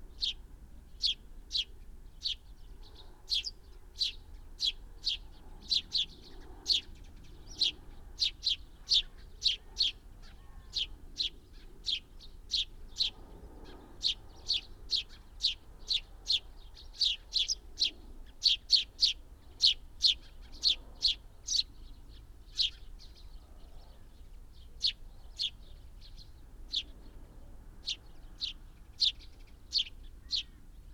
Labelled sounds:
Eurasian Tree Sparrow (Passer montanus)